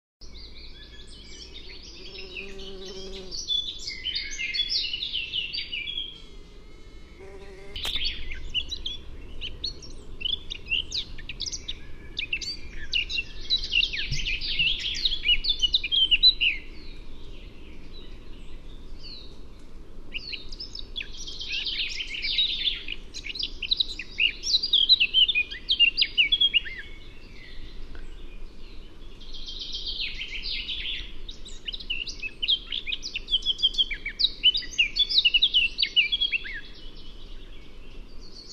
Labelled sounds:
Eurasian Blackcap (Sylvia atricapilla)
- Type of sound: song
- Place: Pollevann, Aas, Akershus, Norway
- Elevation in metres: 10
- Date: 2008-05-25